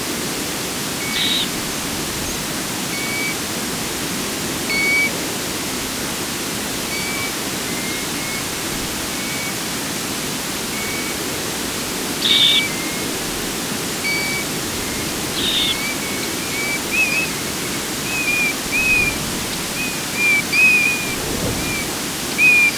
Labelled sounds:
Dunlin (Calidris alpina)
- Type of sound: flight call
- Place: Eastern Region, Iceland
- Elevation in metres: 440
- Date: 2018-08-02 09:00